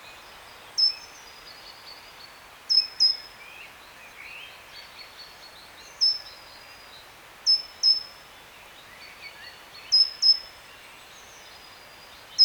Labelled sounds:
Great Tit (Parus major)